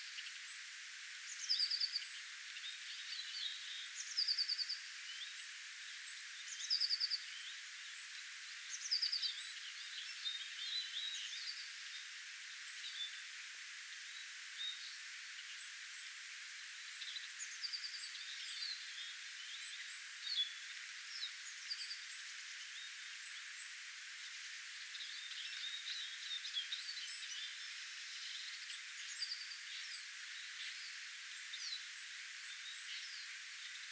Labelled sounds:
Eurasian Blue Tit (Cyanistes caeruleus)